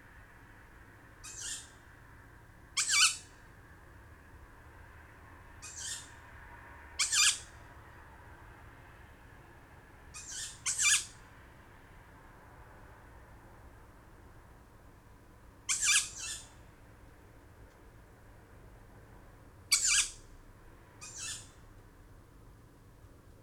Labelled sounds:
Tawny Owl (Strix aluco)
- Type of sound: begging call